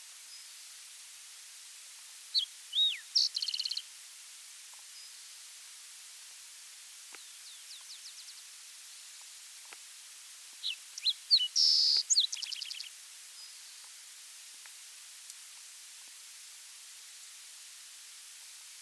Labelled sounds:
Green-tailed Towhee (Pipilo chlorurus)
- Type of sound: song